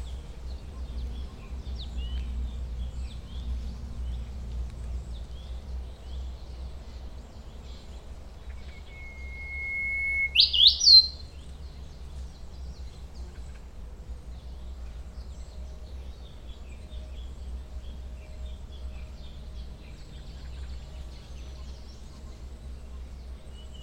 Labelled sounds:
Brown-flanked Bush Warbler (Horornis fortipes)
- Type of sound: song